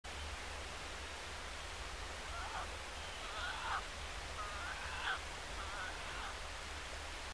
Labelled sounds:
Audouin's Gull (Ichthyaetus audouinii)
- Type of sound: call
- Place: salinas de bonanza, sanlúcar de barrameda, cádiz, andalucía, Spain
- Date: 2016-08-07
- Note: Grabado en un cristalizador de salinas mediante audiotrampeo